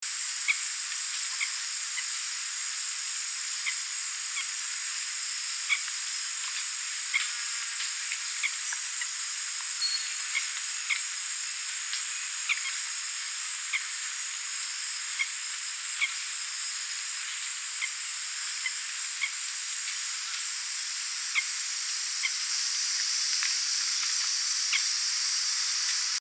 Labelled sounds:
Moluccan Starling (Aplonis mysolensis)
- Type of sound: call
- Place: north of Weda Resort, Central Halmahera, North Maluku (approx location), Indonesia
- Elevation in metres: 120
- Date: 2017-08-16 15:30